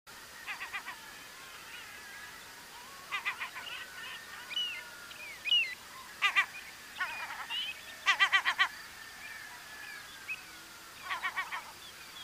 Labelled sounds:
Yellow-legged Gull (Larus michahellis)
- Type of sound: call
- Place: salinas de bonanza, sanlúcar de barrameda, cádiz, andalucía, Spain
- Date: 2016-08-07